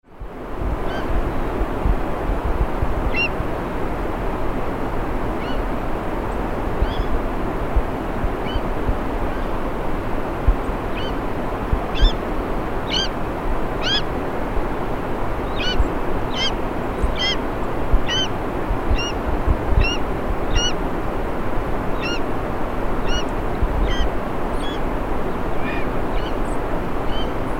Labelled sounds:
Variable Hawk (Geranoaetus polyosoma)
- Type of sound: call
- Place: Layamani area, Japumayo Valley, Cusco, Peru
- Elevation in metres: 3100
- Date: 2009-06-11 9:30
- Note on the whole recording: 2 birds; polyosoma/poecilochrous not determined